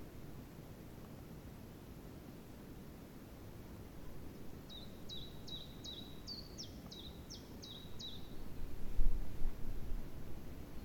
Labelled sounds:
Common Chiffchaff (Phylloscopus collybita)